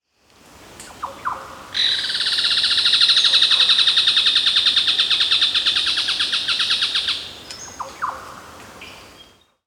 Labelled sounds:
Forest Kingfisher (Todiramphus macleayii)
- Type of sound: song
- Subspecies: incinctus
- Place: Twin Bridges (near Rossville), Cook Shire, Queensland, Australia
- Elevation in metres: 200
- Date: 2018-09-05 08:00